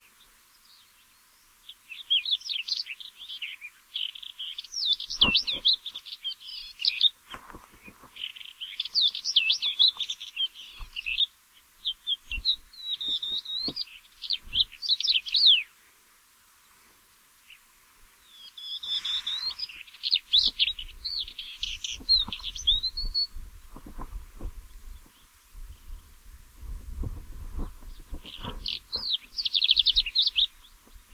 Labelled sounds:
Thekla's Lark (Galerida theklae)
- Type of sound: bird-seen:no playback-used:no
- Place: Tafingoult, Morocco
- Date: 2013-03-10 18:00